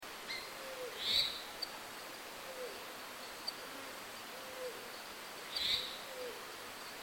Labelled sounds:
Rose-crowned Fruit Dove (Ptilinopus regina)
- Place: Litchfield National Park (near Litchfield Park), Un-Incorporated (Cox-Daly) Area, Northern Territory, Australia
- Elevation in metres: 50
- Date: 2022-06-12 15:30